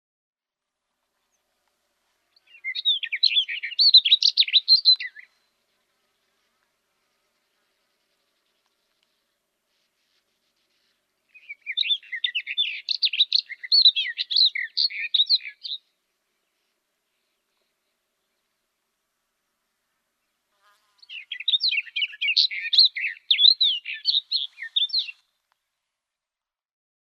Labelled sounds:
Barred Warbler (Curruca nisoria)
- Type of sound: song
- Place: Korghalzyn, Kazakhstan
- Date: 2023-05-28 18:00